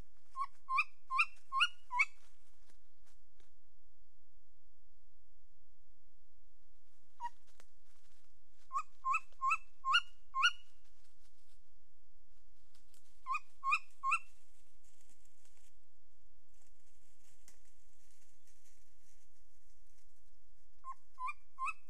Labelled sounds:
Tawny Owl (Strix aluco)
- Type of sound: call